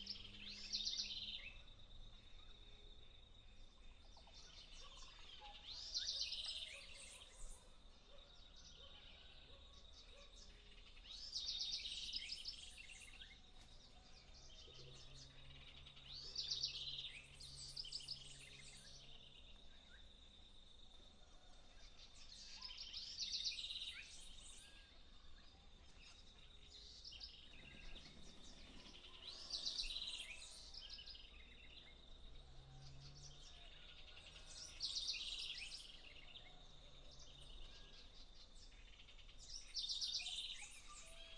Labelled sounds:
House Wren (Troglodytes aedon)
- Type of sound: song